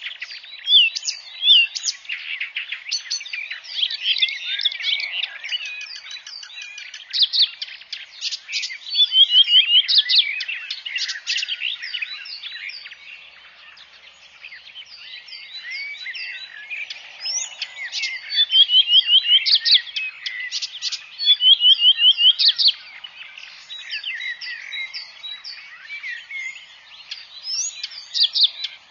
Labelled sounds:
Blyth's Reed Warbler (Acrocephalus dumetorum)